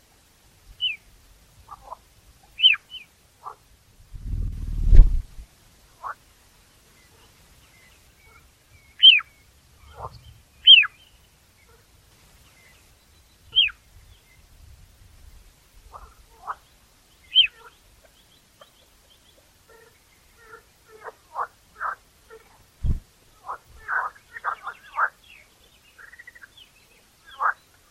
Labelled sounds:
Little Ringed Plover (Charadrius dubius)